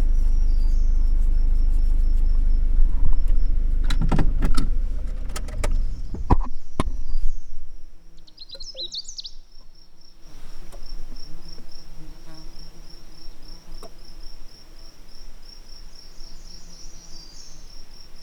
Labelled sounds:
Canada Warbler (Cardellina canadensis)
- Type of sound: song